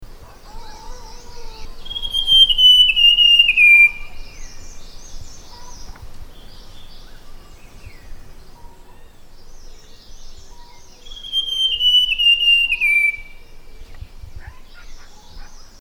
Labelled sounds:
Black-headed Sibia (Heterophasia desgodinsi)
- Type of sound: song
- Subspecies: desgodinsi
- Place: nr Wanmu Dujuanyan, east of Lijiang, Yunnan, China
- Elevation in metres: 2800
- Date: 2012-06-10 10:05